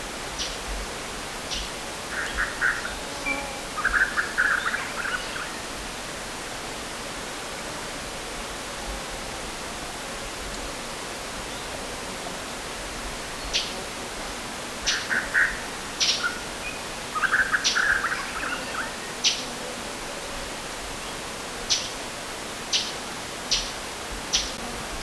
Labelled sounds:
Evergreen Forest Warbler (Bradypterus lopezi)
- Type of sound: call
- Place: Suni camp surroundings, daily trips, Chita Forest, southern Udzungwa Scarp, Tanzania
- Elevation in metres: 1651
- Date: 2019-07-13 11:58